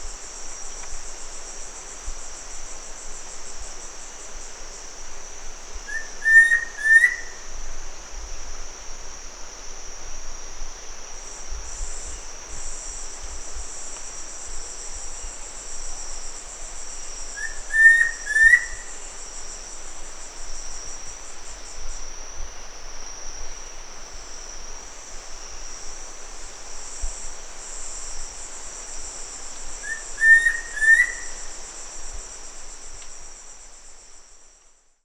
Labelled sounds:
Yellow-breasted Antpitta (Grallaria flavotincta)
- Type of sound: song